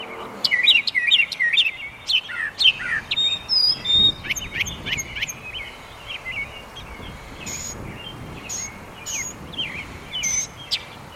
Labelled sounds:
Northern Mockingbird (Mimus polyglottos)
- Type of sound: call, flight call, imitation, song
- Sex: male
- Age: adult
- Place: Green Township (near Cincinnati), Hamilton County, Ohio, United States
- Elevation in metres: 260
- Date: 2023-05-11 10:04
- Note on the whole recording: Bird singing from top of telephone pole adjacent to our backyard